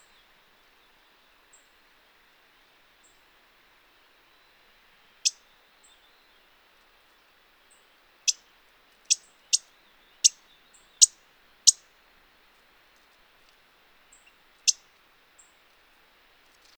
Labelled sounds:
Mourning Warbler (Geothlypis philadelphia)
- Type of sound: call